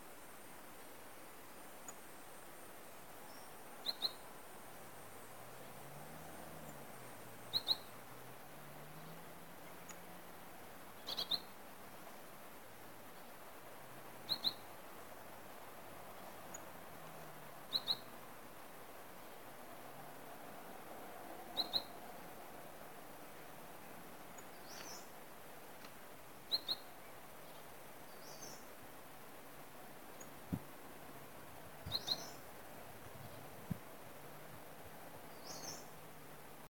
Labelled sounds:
Yellow-throated Euphonia (Euphonia hirundinacea)
- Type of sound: call